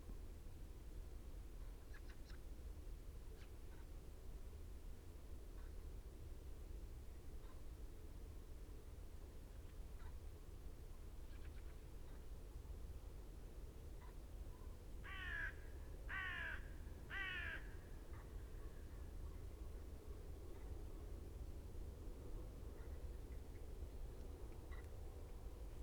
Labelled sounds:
Carrion Crow (Corvus corone)
- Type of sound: call
- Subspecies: corone
- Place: Ryedale District, (near West Heslerton), North Yorkshire, England, United Kingdom
- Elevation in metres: 170
- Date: 2020-11-23 08:27